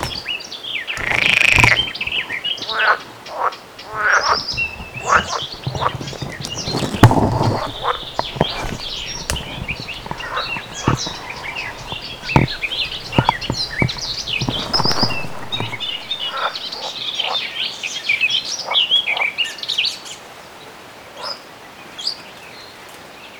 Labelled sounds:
Blyth's Reed Warbler (Acrocephalus dumetorum)
- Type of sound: song